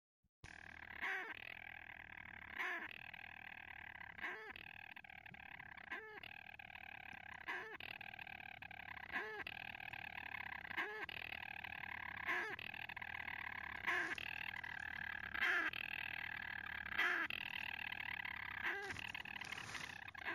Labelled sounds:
European Storm Petrel (Hydrobates pelagicus)
- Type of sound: song
- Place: Nólsoy, Streymoy (Faroe Islands), Denmark
- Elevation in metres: 100
- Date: 2016-06-29 22:00
- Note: Song from breeding colony